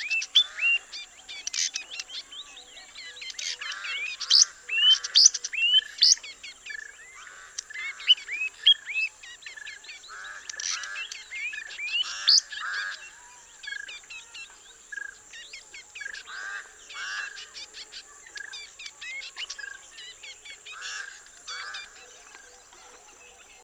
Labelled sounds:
Red-faced Cisticola (Cisticola erythrops)
- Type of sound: song